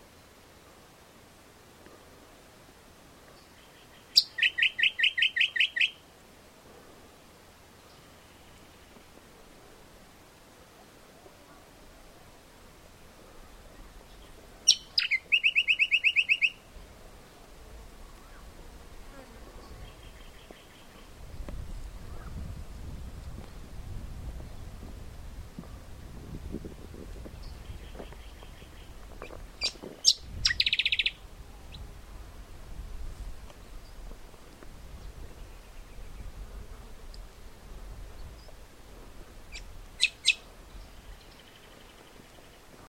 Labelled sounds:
Brown Honeyeater (Lichmera indistincta)
- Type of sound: song